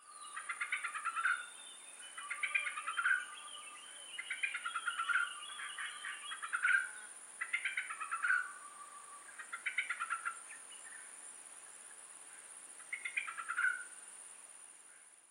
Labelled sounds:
Little Greenbul (Eurillas virens)
- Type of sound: song
- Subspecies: erythroptera
- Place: Parc National de la Forêt du Banco, Abidjan, Ivory Coast
- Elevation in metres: 30
- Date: 2016-07-24 11:00